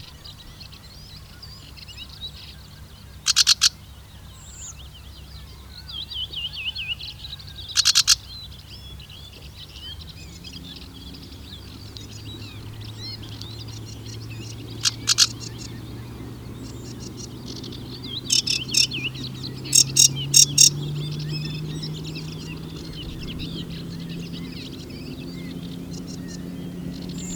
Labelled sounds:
Sedge Warbler (Acrocephalus schoenobaenus)